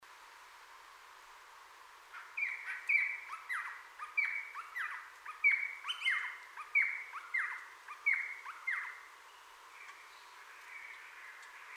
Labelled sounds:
Rufous-backed Wren (Campylorhynchus capistratus)
- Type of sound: song
- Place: Bagaces, Guanacaste, Costa Rica
- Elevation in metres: 20
- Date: 2013-05-25 14:30